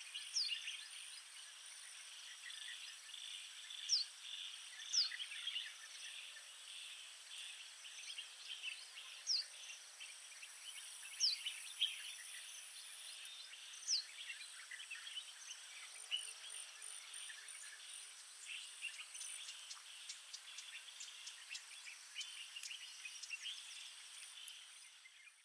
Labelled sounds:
Olive-bellied Sunbird (Cinnyris chloropygius)
- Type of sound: call, flight call
- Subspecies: kempi
- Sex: male
- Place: Valley NE of Coyah, Guinea
- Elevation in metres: 110
- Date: 2016-09-04 08:30
- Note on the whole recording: First calling from top of a bush, then (0:40) flying off towards presumed nest site. On edge of farmland